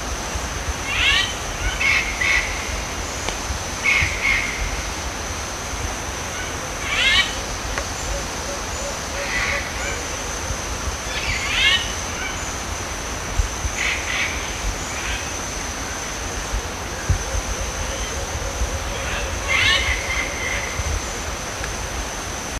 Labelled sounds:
Makira Honeyeater (Meliarchus sclateri)
- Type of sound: call